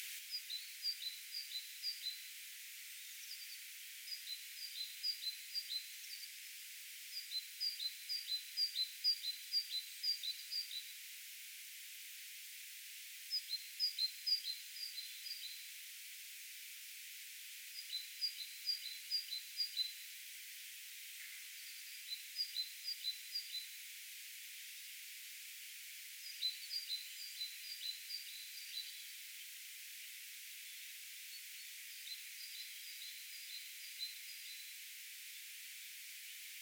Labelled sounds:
Great Tit (Parus major)
- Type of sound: call, song
- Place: Siebentischwald, Augsburg, Bavarian Swabia, Bavaria(katta 1), Germany
- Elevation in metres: 500
- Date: 2016-02-09 11:30
- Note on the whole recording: "song? & call" -- mixed forest -- sound was trapped